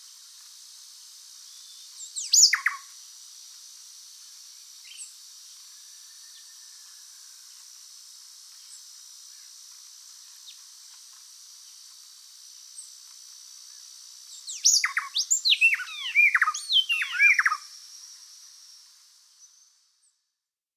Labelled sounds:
Moustached Wren (Pheugopedius genibarbis)
- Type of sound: song